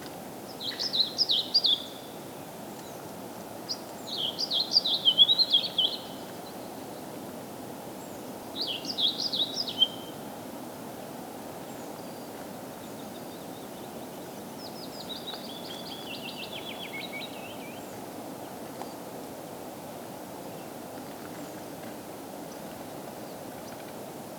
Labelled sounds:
European Pied Flycatcher (Ficedula hypoleuca)
- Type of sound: song